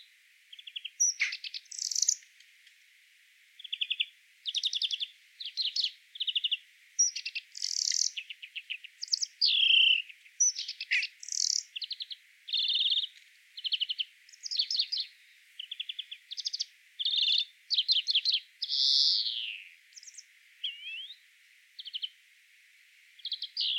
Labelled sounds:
European Greenfinch (Chloris chloris)
- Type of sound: song